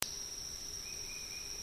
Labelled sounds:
Yellow-browed Shrike-Vireo (Vireolanius eximius)
- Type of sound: song
- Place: Cerro de la Paz, nr. Serrania de los Yariguies, mun. Zapatoca Santande, Colombia
- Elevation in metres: 1300